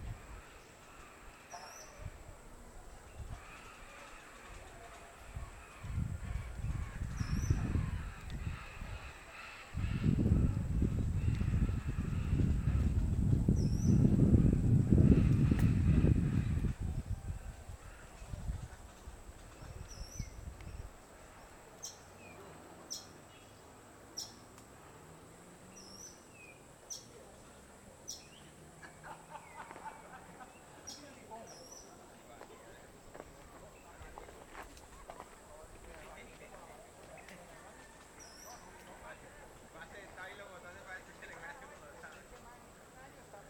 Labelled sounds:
Ochre-lored Flatbill (Tolmomyias flaviventris)
- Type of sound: call